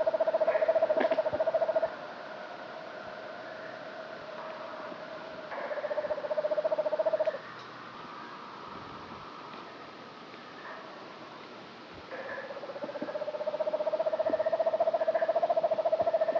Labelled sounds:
Long-tufted Screech Owl (Megascops sanctaecatarinae)
- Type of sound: song